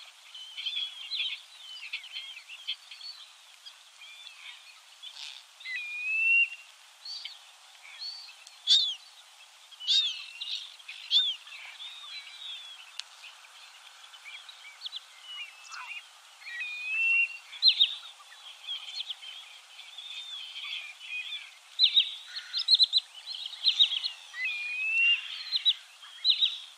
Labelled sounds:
Grey Plover (Pluvialis squatarola)